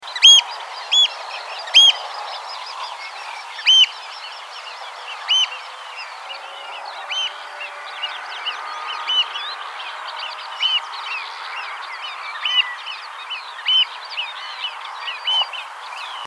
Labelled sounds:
Eurasian Oystercatcher (Haematopus ostralegus)
- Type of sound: flight call
- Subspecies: ostralegus
- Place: Pagham Harbour, nr Church Norton, West Sussex, England, United Kingdom
- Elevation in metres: 0
- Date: 2015-06-28 08:14